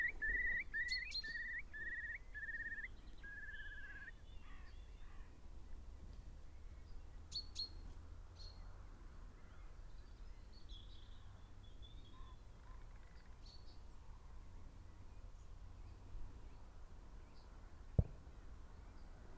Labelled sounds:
Eurasian Curlew (Numenius arquata)
- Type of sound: call, flight call
- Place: Ryedale District (near West Heslerton), North Yorkshire, England, United Kingdom
- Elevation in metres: 160
- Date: 2016-04-12 07:24